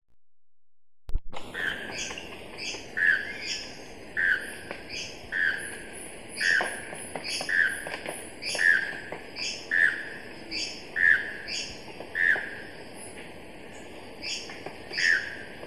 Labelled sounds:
Choco Toucan (Ramphastos brevis)
- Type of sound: song
- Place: Distrito Metropolitano de Quito, Pichincha, Ecuador
- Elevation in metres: 1600
- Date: 2013-01-20 08:30